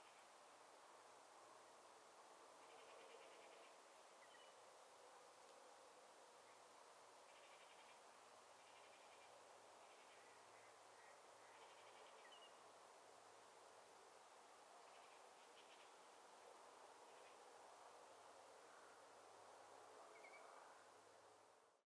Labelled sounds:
Little Grebe (Tachybaptus ruficollis)
- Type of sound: call